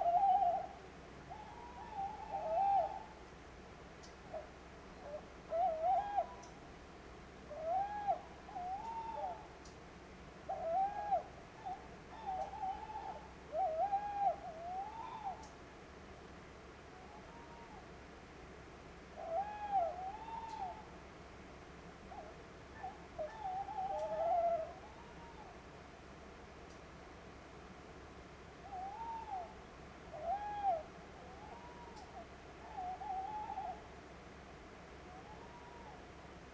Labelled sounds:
Tawny Owl (Strix aluco)
- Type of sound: song